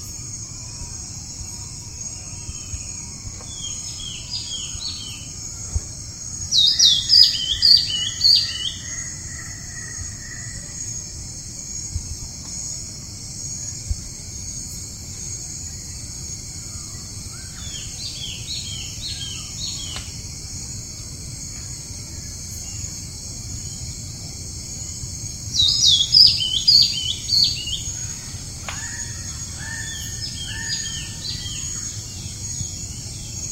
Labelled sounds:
Slaty Robin (Peneothello cyanus)
- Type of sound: song